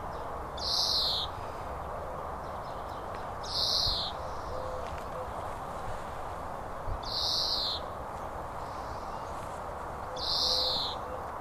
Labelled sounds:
European Greenfinch (Chloris chloris)